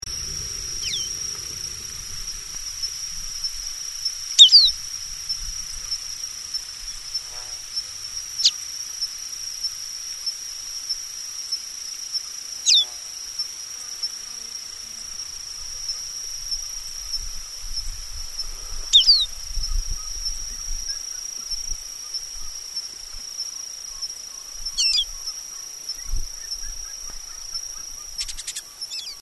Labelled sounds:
Copper Seedeater (Sporophila bouvreuil)
- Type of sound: call
- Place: Parque Nacional da Serra da Canastra, SW Minas Gerais, Brazil
- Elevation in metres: 1420
- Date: 1998-12-22 16:48